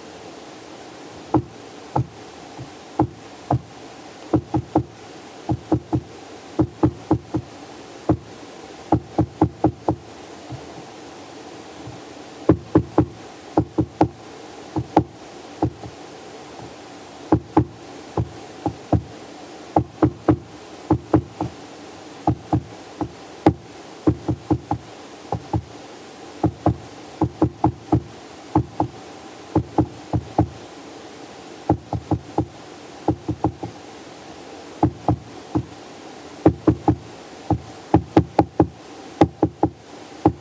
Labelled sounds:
Black Woodpecker (Dryocopus martius)
- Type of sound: drumming